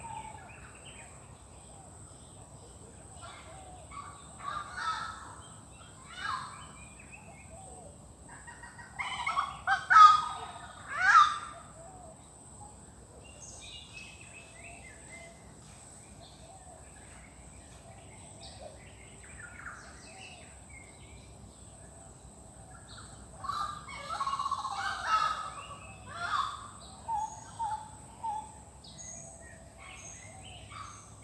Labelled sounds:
Orange-footed Scrubfowl (Megapodius reinwardt)
- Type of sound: call